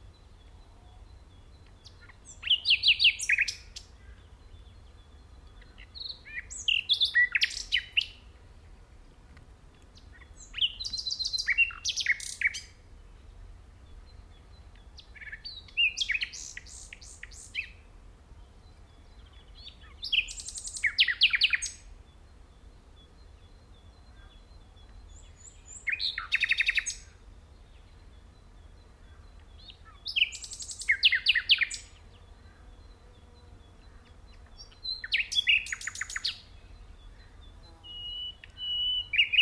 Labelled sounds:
Common Nightingale (Luscinia megarhynchos)
- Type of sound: song